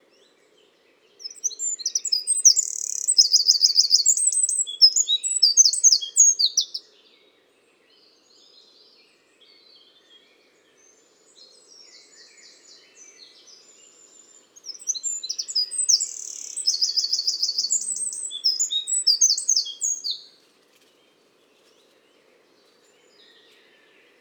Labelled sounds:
Eurasian Wren (Troglodytes troglodytes)
- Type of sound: song
- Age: adult
- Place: Norsey Wood Local Nature Reserve, Essex, England, United Kingdom
- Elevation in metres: 90
- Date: 2024-04-21 07:00
- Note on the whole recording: The bird was in trees, hidden from view, quite low down in the understorey of the wood